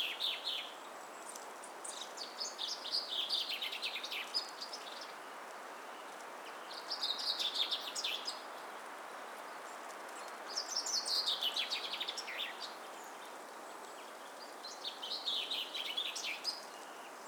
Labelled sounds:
Common Chaffinch (Fringilla coelebs)
- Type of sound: song